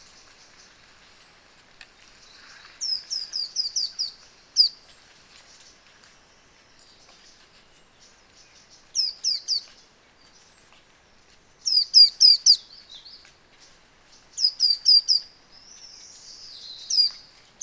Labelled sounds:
White-browed Fulvetta (Fulvetta vinipectus)
- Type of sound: call